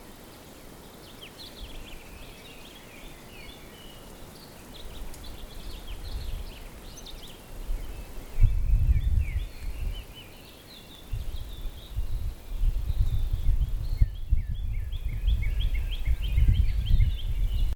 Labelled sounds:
Northern Cardinal (Cardinalis cardinalis)
- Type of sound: song